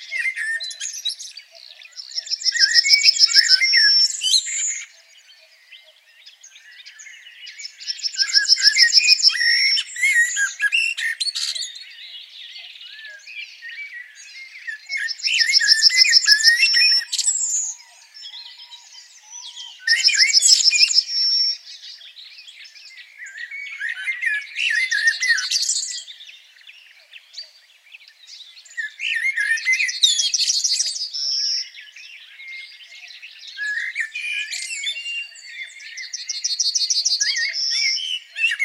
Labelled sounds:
Yellowhammer (Emberiza citrinella)
- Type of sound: song